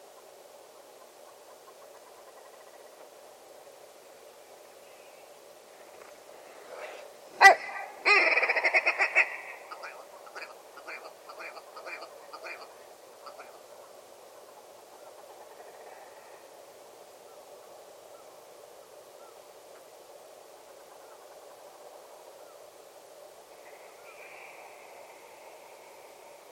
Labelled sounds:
Willow Ptarmigan (Lagopus lagopus)